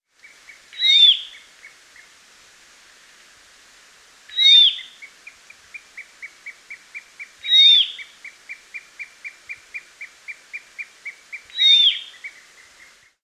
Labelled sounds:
White-collared Jay (Cyanolyca viridicyanus)